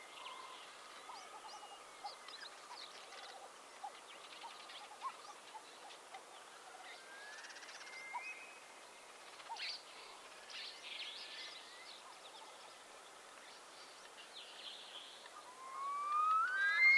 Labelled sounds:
Altai Snowcock (Tetraogallus altaicus)